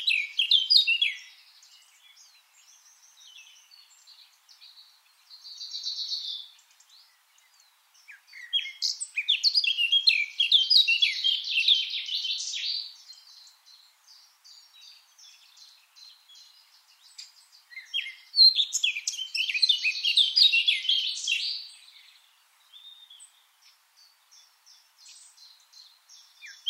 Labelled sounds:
Eurasian Blackcap (Sylvia atricapilla)
- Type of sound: song